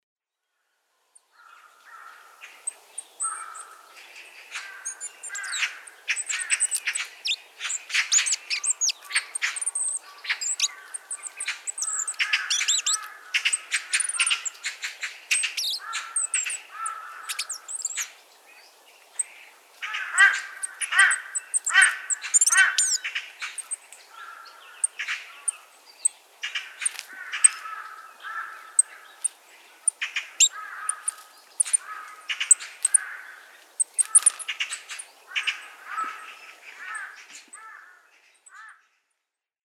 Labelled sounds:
Goldcrest (Regulus regulus)
- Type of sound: call, subsong
- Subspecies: japonensis
- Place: Beijing, Beijing Shi, China
- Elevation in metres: 40
- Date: 2020-02-03 14:00